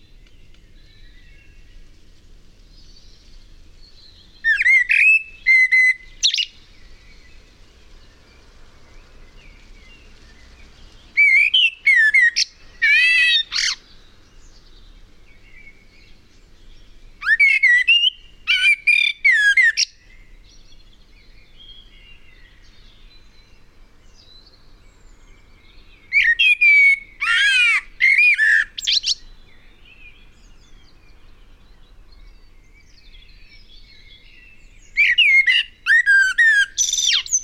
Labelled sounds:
Common Blackbird (Turdus merula)
- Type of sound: song